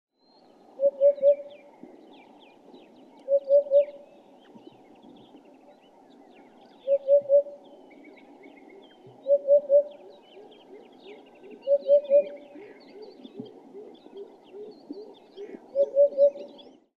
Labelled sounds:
African Hoopoe (Upupa africana)
- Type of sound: song
- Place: Namibgrens guest farm, Namibia
- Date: 2016-11-06 6:00